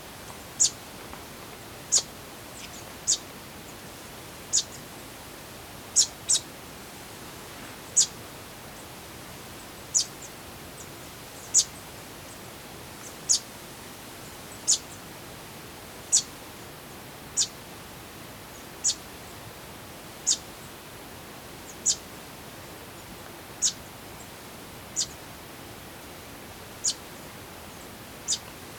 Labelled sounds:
Masked Flowerpiercer (Diglossa cyanea)